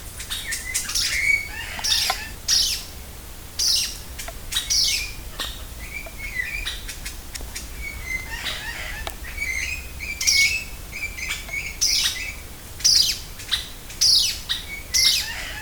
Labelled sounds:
Black-capped Foliage-gleaner (Philydor atricapillus)
- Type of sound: song
- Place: Parque Estadual da Serra Furada, Orleans, Santa Catarina, Brazil
- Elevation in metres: 420
- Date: 2015-06-05 09:30